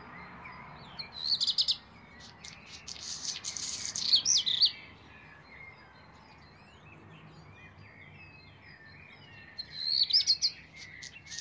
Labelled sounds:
Black Redstart (Phoenicurus ochruros)
- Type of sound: song